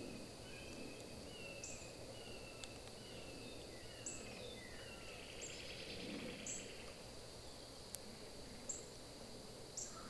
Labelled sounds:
Red-shouldered Hawk (Buteo lineatus)
- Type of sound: call